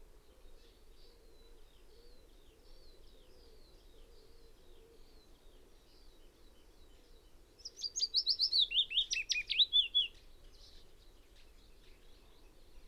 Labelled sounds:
Willow Warbler (Phylloscopus trochilus)
- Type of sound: song